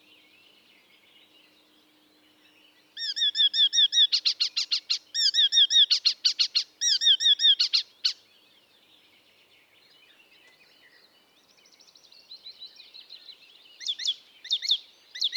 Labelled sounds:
Icterine Warbler (Hippolais icterina)
- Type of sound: song